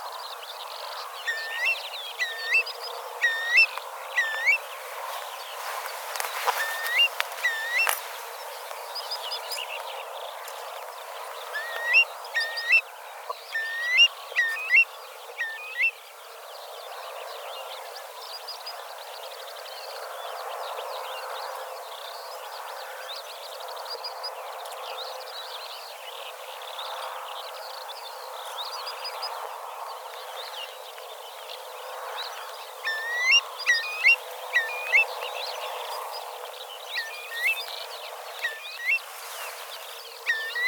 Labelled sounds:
Eurasian Curlew (Numenius arquata)
- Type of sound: call